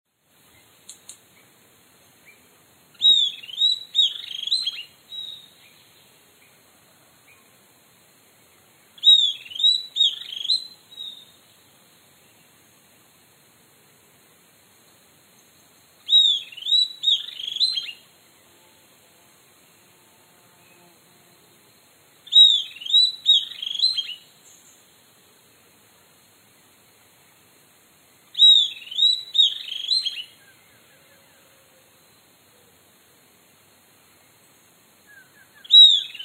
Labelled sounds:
Southern Antpipit (Corythopis delalandi)
- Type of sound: song
- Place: Fazenda Santa Cruz, Amparo, São Paulo, Brazil
- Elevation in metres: 750
- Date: 2014-12-14 08:00